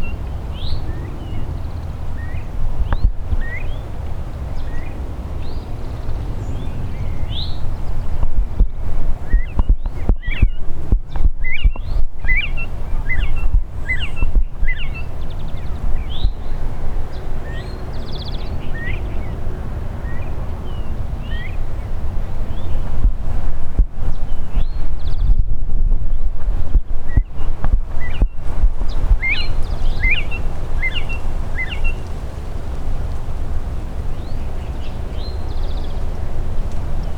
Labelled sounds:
Northern Bobwhite (Colinus virginianus)
- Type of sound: call